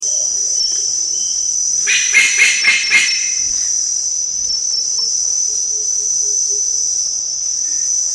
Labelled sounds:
Spot-tailed Sparrowhawk (Accipiter trinotatus)
- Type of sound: call
- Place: Dumoga Bone National Park, Sulawesi, Indonesia
- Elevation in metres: 1300
- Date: 1989-07-20 15:30